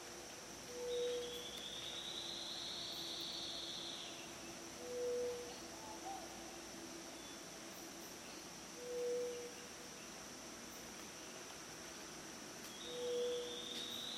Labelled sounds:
Grey-fronted Dove (Leptotila rufaxilla)
- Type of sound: song
- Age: adult
- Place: Sinop, MT 423 Rio de Maria, Mato Grosso, Brazil
- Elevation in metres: 360
- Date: 2023-02-19 8:53
- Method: in the hand